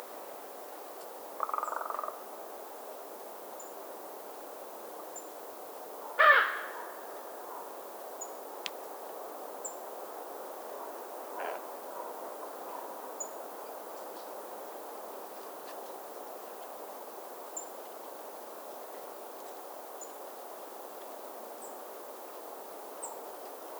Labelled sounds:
Northern Raven (Corvus corax)
- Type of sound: call
- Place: Stony Man Overlook, SNP, Page County, Virginia, United States
- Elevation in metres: 950
- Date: 2024-02-06 10:56